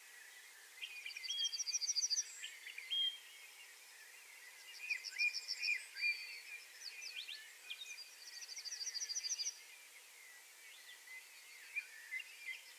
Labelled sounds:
Yellowhammer (Emberiza citrinella)
- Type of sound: song